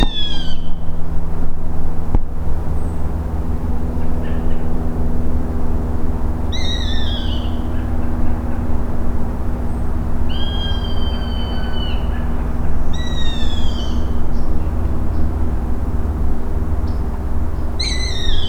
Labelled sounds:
Short-tailed Hawk (Buteo brachyurus)
- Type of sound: flight call
- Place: Sugar Mill Ruins, New Smyrna Beach, Volusia County, Florida, United States
- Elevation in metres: 0
- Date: 2023-02-14 10:00
- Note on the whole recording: Identification of mystery recordings XC780440 and XC780441 of these same birds confirmed by Nathan Pieplow. This is one of five longer recordings. Unmodified recording. Forested nature trail behind Sugar Mill ruins. Hawks heard before I was able to see them, and it sounded like a pair, two voices, one higher pitched than the other. They were flying in circles above the forest, which was too dense to allow a good look or photo. I just got glimpses of a mostly black bird with buteo-shaped wings, tapered wing tips and a lot of white near the wing tips. Songbirds in the forest immediately responded to the hawk voices with alarm calls. A Red-shouldered Hawk could be heard calling back from the opposite side of the forest. The hawk calls continued for more than 10 minutes. Short-tailed Hawk photographed at Orlando Wetlands Park, less than an hour away, by another birder on 2/7/23; photo submitted to eBird, but that hawk was light phase